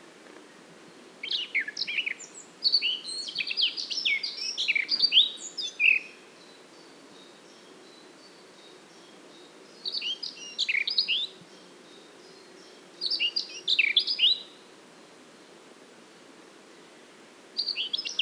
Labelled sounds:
Eurasian Blackcap (Sylvia atricapilla)